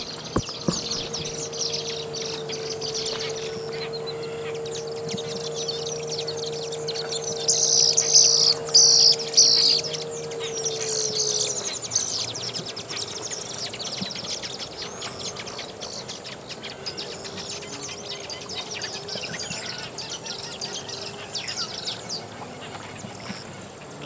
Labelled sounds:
Pied Kingfisher (Ceryle rudis)
- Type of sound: call, flight call
- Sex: female, male
- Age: adult
- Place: Homa Bay Town (near Homa Bay), Asego, Homa Bay County, Kenya
- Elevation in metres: 1100
- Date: 2023-05-29 06:30